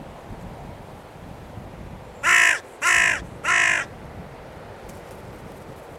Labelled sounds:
Carrion Crow (Corvus corone)
- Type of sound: call
- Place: Flamborough Head, East Yorkshire, UK, United Kingdom
- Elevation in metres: 40
- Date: 2020-10-16 07:49